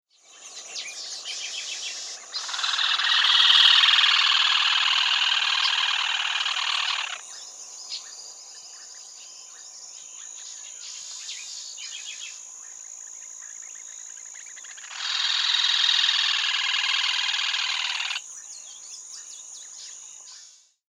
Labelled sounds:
White-throated Crake (Laterallus albigularis)
- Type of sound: song
- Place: Esquinas lodge, Piedras Blancas NP, Puntarenas, Costa Rica
- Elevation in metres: 100
- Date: 2010-03-22 06:10
- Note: (Background: Red-breasted Blackbird)